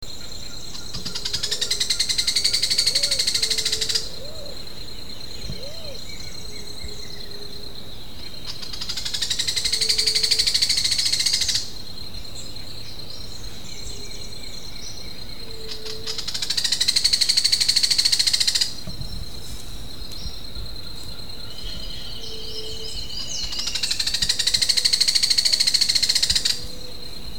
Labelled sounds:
Buff-browed Foliage-gleaner (Syndactyla rufosuperciliata)
- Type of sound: song
- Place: Parque Estadual Mata dos Godoy, Londrina, Parana, Brazil
- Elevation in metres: 600
- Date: 2010-09-17 8:05